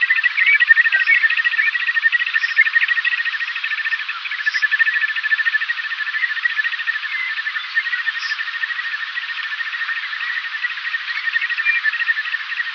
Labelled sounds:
Common Redshank (Tringa totanus)
- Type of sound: Soft courtship song
- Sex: male
- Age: adult
- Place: Middleton Lakes RSPB, Staffordshire, England, United Kingdom
- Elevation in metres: 60
- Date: 2023-06-01 07:30
- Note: Male, with wings raised, stood beside female and made this long, soft, tremulous wickering call prior to copulation